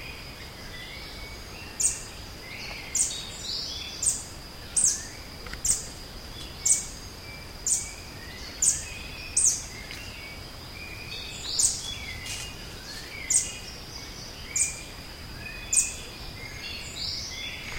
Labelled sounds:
Violet Sabrewing (Campylopterus hemileucurus)
- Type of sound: call